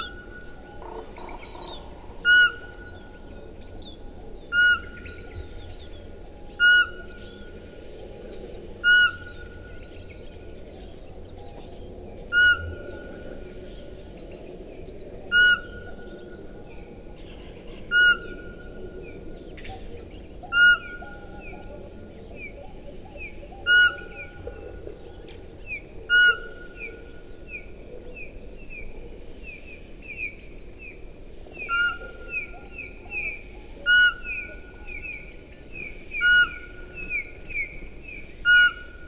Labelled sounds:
Eurasian Pygmy Owl (Glaucidium passerinum)
- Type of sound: song